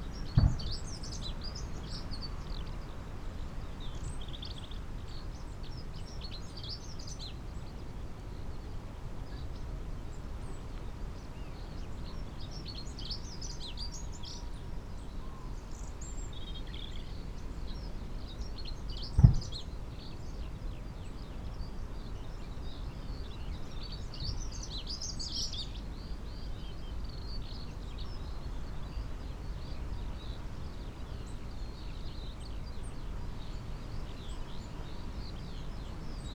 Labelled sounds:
Dunnock (Prunella modularis)
- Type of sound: song